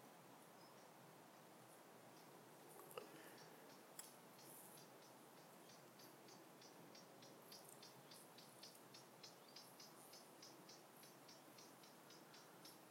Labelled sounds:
Eurasian Blackcap (Sylvia atricapilla)